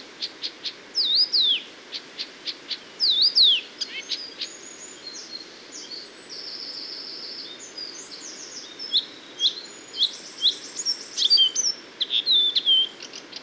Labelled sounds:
Blyth's Reed Warbler (Acrocephalus dumetorum)
- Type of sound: song